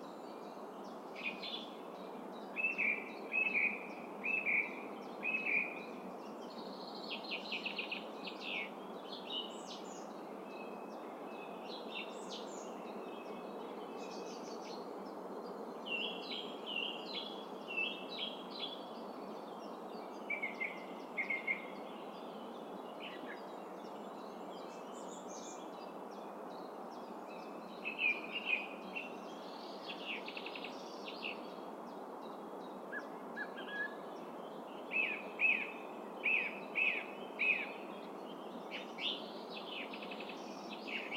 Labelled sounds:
Song Thrush (Turdus philomelos)
- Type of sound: song